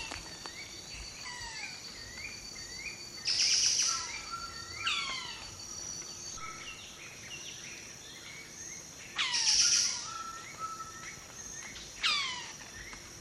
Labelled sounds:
Amazonian Barred Woodcreeper (Dendrocolaptes certhia)
- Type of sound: call